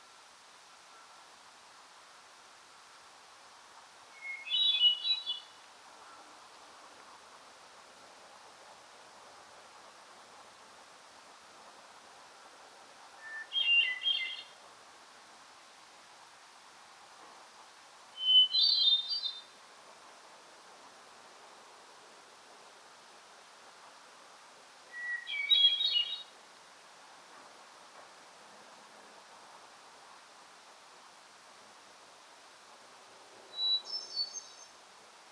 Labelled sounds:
Hermit Thrush (Catharus guttatus)
- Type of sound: song